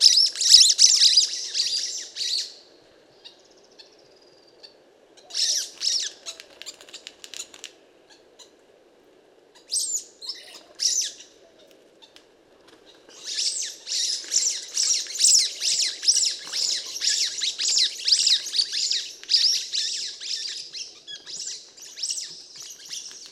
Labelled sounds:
Sulphur-bellied Flycatcher (Myiodynastes luteiventris)
- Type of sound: call